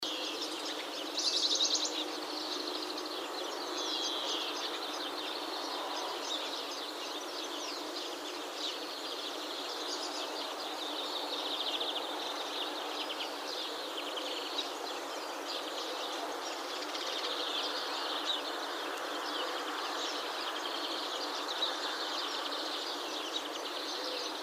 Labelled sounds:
Western Bonelli's Warbler (Phylloscopus bonelli)
- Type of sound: song
- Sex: male
- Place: parque del alamillo, sevilla, andalucía, Spain
- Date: 2015-04-15
- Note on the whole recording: A migrant male. Urban park with natural vegetation and two lagoons. un macho migratorio en descanso. Un gran parque periurbano con dos lagunas y vegetación autóptona